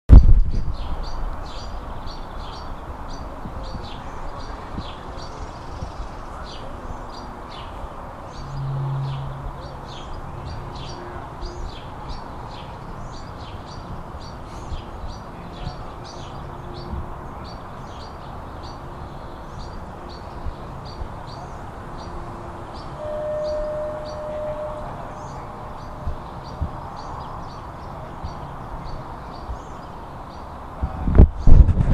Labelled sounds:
European Pied Flycatcher (Ficedula hypoleuca)
- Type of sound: call
- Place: parque amate, sevilla, andalucía, Spain
- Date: 2014-05-03